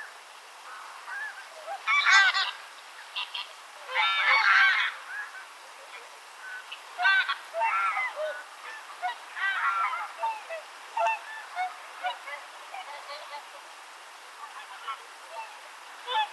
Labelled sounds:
Whooper Swan (Cygnus cygnus)